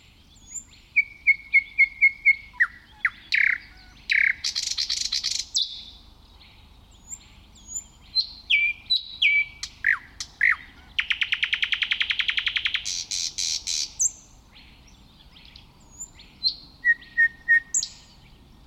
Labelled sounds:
Thrush Nightingale (Luscinia luscinia)
- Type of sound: song